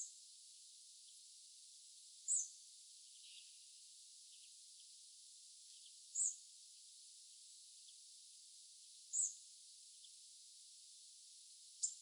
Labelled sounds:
Hawfinch (Coccothraustes coccothraustes)
- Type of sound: call